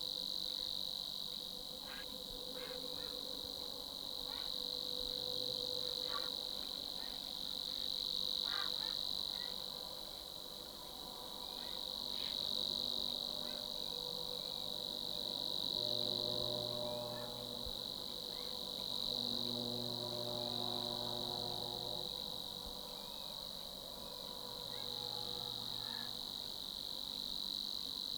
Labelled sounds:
Savi's Warbler (Locustella luscinioides)
- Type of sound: song